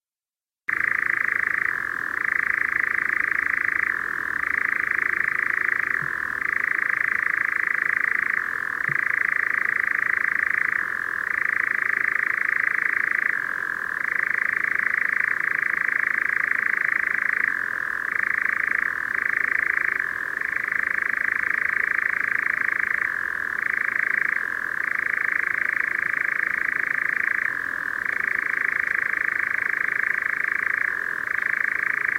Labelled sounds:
European Nightjar (Caprimulgus europaeus)
- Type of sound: call, song
- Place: Bzenec, Bzenecka doubrava, Southern Moravia, Czech Republic
- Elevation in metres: 205
- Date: 2008-06-19 00:28